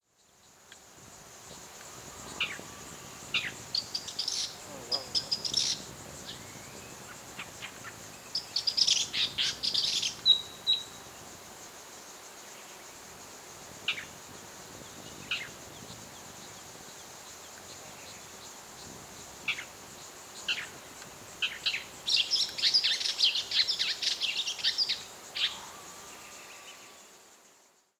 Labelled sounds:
Woodchat Shrike (Lanius senator)
- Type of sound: song
- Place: Hammam Bourguiba, Ain Draham, Jendouba, Tunisia
- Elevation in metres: 170
- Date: 2015-05-14 12:00
- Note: In Eucalyptus trees